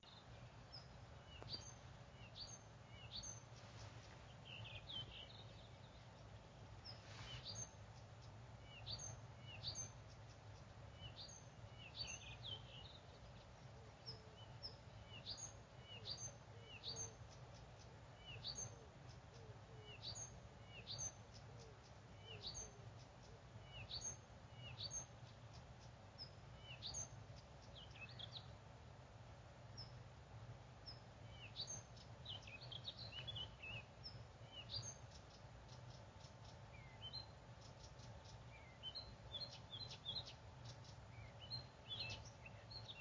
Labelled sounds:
Blyth's Reed Warbler (Acrocephalus dumetorum)
- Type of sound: song
- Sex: male
- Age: adult
- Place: T-Udden (near Gävle), Gävle Municipality, Gävleborgs län, Sweden
- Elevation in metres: 0
- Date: 2020-07-04 11:00